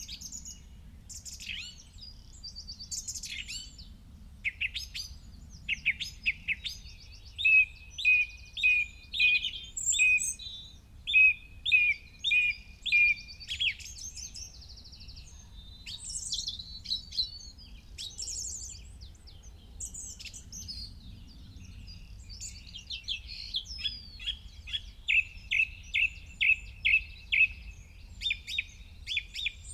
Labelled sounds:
Song Thrush (Turdus philomelos)
- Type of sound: song